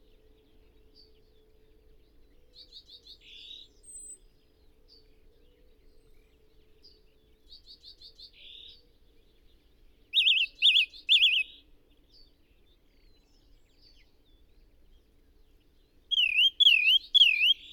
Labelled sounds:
Song Thrush (Turdus philomelos)
- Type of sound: song